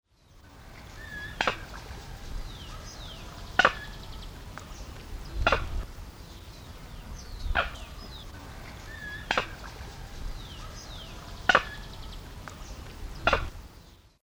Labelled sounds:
Andean Coot (Fulica ardesiaca)
- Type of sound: call
- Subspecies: atrura
- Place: Chimborazo: Laguna de Colta, Ecuador
- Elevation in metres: 3300
- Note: Moore et al. 2013: Bird Sounds of Ecuador DVD Last 3 calls repeated at first